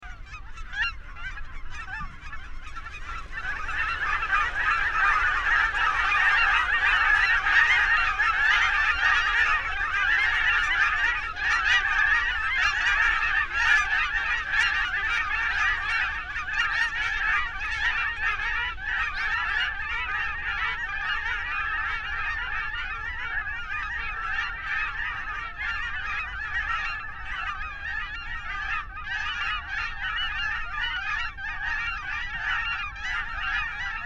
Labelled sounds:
Cackling Goose (Branta hutchinsii)
- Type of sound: flight call
- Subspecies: leucopareia
- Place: Woodbridge Road, San Joaquin County, California, United States
- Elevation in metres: 0
- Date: 2014-10-24 09:28
- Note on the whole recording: calls from a flock in flight